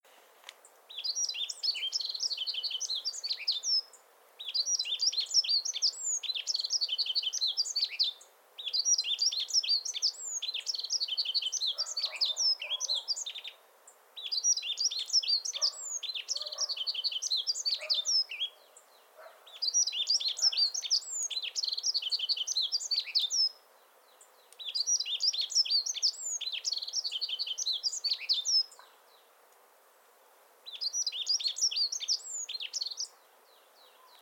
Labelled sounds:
Yellow-throated Bunting (Emberiza elegans)
- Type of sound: song
- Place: Chilgok-gun, Gyeongsangbuk-do, South Korea
- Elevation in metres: 320
- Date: 2017-04-16 15:30